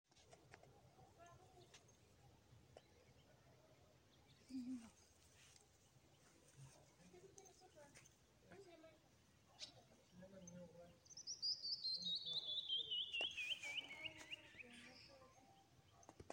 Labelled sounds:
Canyon Wren (Catherpes mexicanus)
- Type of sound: song
- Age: adult
- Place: Granjas Residenciales, Tequisquiapan Municipality, Querétaro, Mexico
- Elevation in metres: 1900
- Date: 2020-07-23 20:32
- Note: Bird posed in a roof, singing Curve billed, with white throat